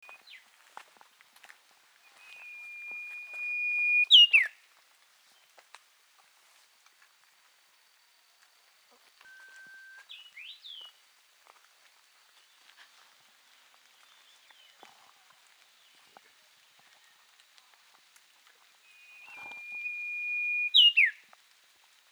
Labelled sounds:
Brown-flanked Bush Warbler (Horornis fortipes)
- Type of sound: song
- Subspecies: robustipes
- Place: Heping District, Nantou County, Taichung City, Taiwan
- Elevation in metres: 2000
- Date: 2017-05-13 10:00
- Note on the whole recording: Recorded off a side road in Dasyueshan Forest Reserve. Overcast, no rain, temperature about 16 degrees